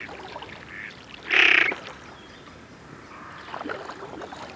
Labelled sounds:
Common Pochard (Aythya ferina)
- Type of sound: call
- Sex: female
- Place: Northumberland, England, United Kingdom
- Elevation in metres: 190
- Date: 1996-02-04 06:00